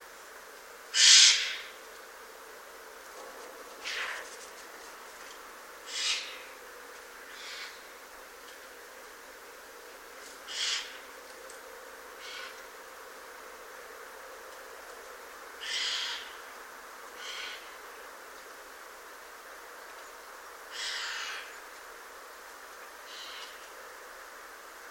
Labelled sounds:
Eurasian Jay (Garrulus glandarius)
- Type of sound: call
- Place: Straumsbukta SNI, Norway
- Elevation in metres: 10
- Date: 2013-10-28 05:30
- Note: Zoom H6 Telinga stereo PIP